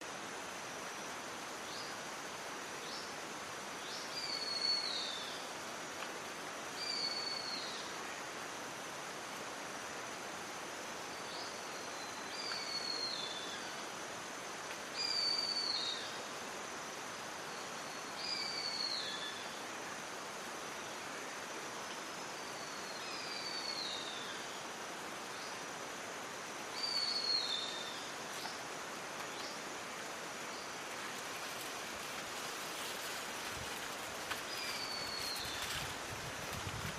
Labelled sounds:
Short-tailed Hawk (Buteo brachyurus)
- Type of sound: call, flight call
- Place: Cotiporã, Rio Grande do Sul, Brazil
- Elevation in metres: 600
- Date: 2013-02-26 11:00